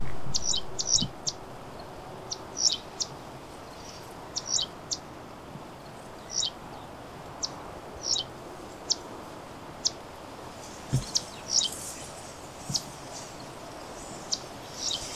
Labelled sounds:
Delicate Prinia (Prinia lepida)
- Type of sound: alarm call, subsong
- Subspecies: lepida
- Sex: male
- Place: القطيف, القطيف, المنطقة الشرقية, Saudi Arabia
- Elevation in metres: 10
- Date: 2021-12-31 14:30
- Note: Images and audio support the ID of the birds in this area as Delicate Prinia (P. lepida irakensis)